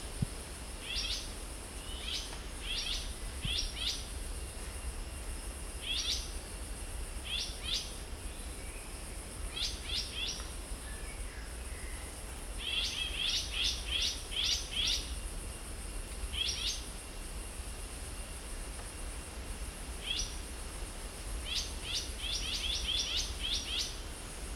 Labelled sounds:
Olive Bulbul (Iole viridescens)
- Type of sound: call
- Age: adult
- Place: Kaeng Krachan National Park, Phetchaburi, Thailand
- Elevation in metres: 440
- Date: 2023-07-01 15:00